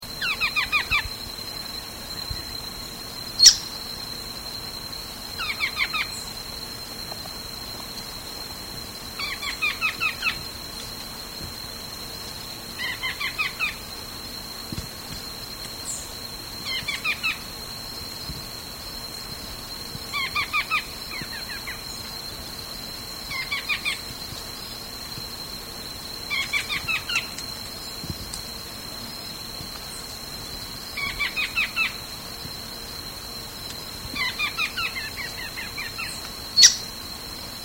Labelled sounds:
Black-bellied Antwren (Formicivora melanogaster)
- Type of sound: call
- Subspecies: melanogaster
- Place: Masicurí, near the Río Grande, Santa Cruz, Bolivia
- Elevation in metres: 500
- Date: 1999-12-08 11:00
- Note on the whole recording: A pair. Male in foreground, female in background. Probably after playback. In a mixed flock in scrub at a dry arroyo